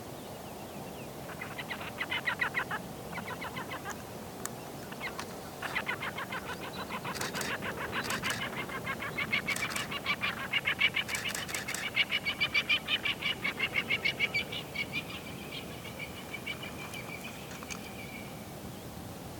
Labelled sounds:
Peregrine Falcon (Falco peregrinus)
- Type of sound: call, flight call
- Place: De Zoom - Kalmthoutse Heide (near Kalmthout), Antwerpen, Vlaanderen, Belgium
- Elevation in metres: 20
- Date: 2019-04-21 00:00